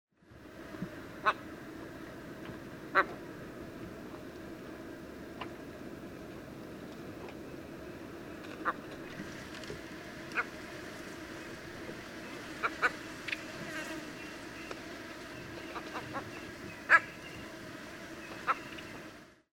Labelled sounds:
White-bellied Go-away-bird (Crinifer leucogaster)
- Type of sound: call
- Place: Awash National Park, Ethiopia
- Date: 2015-12-04 10:30